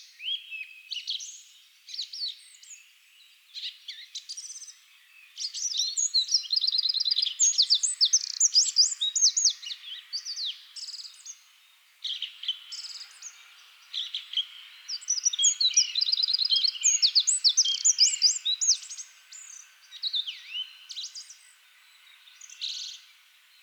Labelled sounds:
Eurasian Wren (Troglodytes troglodytes)